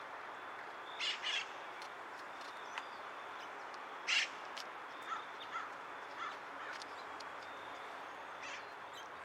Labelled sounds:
Red-masked Parakeet (Psittacara erythrogenys)
- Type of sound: flight call
- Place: San Diego, San Diego County, California, United States
- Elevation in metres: 30
- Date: 2016-02-23 17:00
- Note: Call from one of a pair flying low overhead. Recording filtered